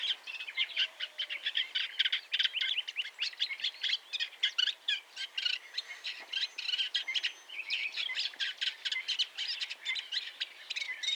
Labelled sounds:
Eurasian Reed Warbler (Acrocephalus scirpaceus)
- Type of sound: song
- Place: La Franqui, France
- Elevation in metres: 0
- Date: 2018-05-20 10:00